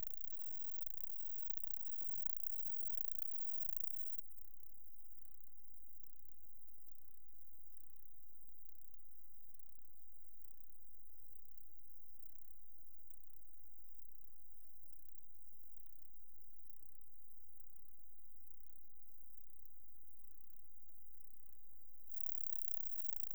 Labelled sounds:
Prenj Meadow Bush-cricket (Metrioptera prenjica)
- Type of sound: calling song
- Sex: male
- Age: adult
- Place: Andrijevica, Komovi, Kom Vasojevicki, Montenegro
- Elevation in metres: 2280
- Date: 2017-08-29 22:13
- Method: studio recording
- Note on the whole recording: Leg. R.P.W.H. Felix